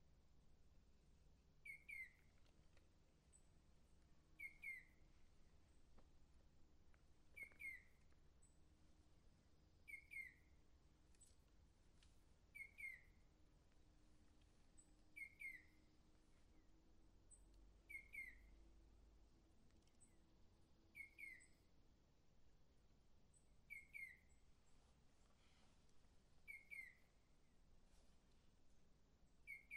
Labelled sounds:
Bolivian Antpitta (Grallaria cochabambae)
- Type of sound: call